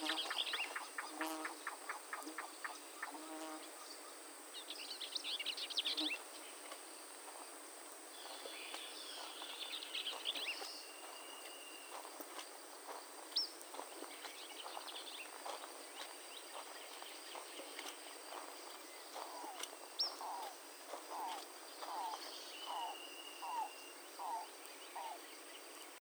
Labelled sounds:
Yellow-billed Cuckoo (Coccyzus americanus)
- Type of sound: call